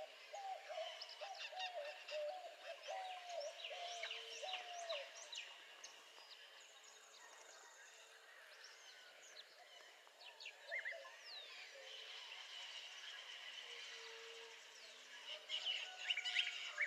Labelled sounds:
Curve-billed Thrasher (Toxostoma curvirostre)